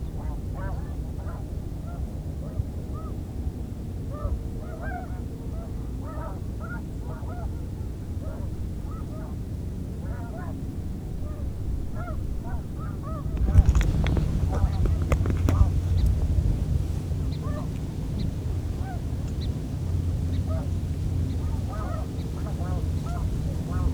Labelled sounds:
Snow Goose (Anser caerulescens)
- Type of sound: call
- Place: Galloway, Atlantic County, New Jersey, United States
- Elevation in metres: 0
- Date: 2022-12-27 09:00
- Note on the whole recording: Several Hundred